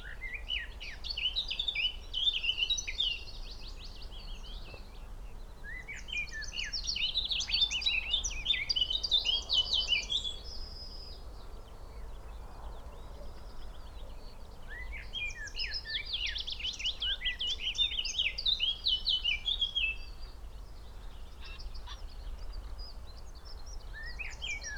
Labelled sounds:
Eurasian Blackcap (Sylvia atricapilla)
- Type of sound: song